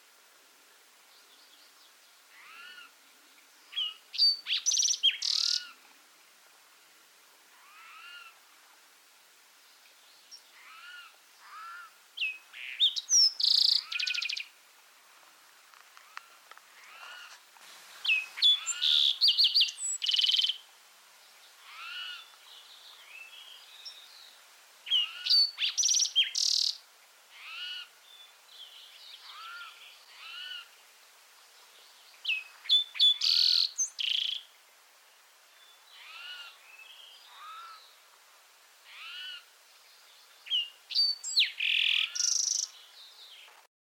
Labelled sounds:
Green-tailed Towhee (Pipilo chlorurus)
- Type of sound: song